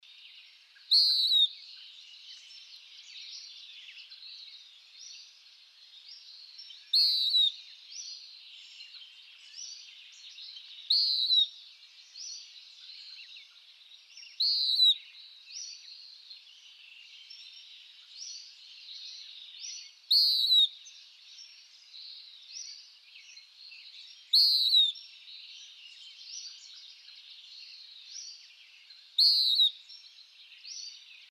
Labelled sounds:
Western Wood Pewee (Contopus sordidulus)
- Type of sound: song
- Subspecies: veliei
- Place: Lower Penstemon CG, South Hills, Idaho, United States
- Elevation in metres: 2000
- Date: 2018-06-13 04:40